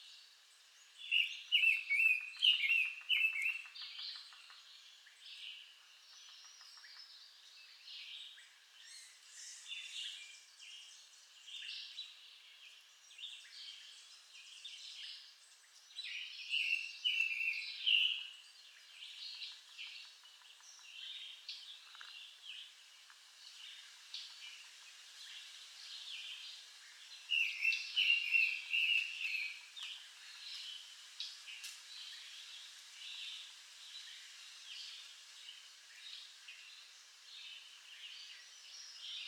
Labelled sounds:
Summer Tanager (Piranga rubra)
- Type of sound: song